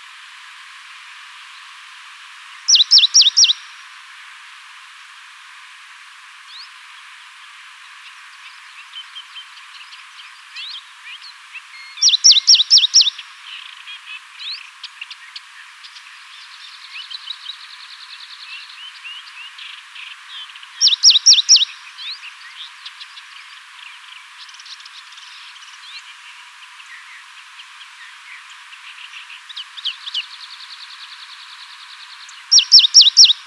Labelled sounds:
Dusky Warbler (Phylloscopus fuscatus)
- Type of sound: song